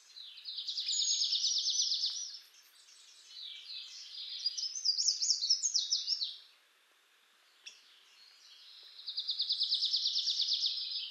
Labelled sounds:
Red-faced Warbler (Cardellina rubrifrons)
- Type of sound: song